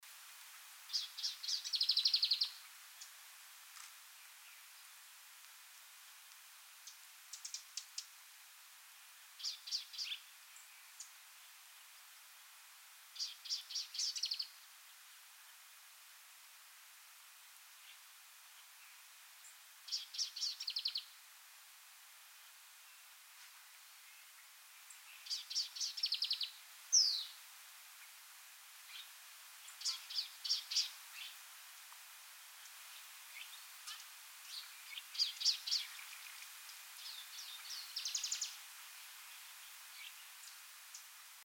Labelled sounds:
Palestine Sunbird (Cinnyris osea)
- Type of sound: call, song
- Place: Tanomah, Aseer Province, Saudi Arabia
- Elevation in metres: 2300
- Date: 2014-01-24 09:30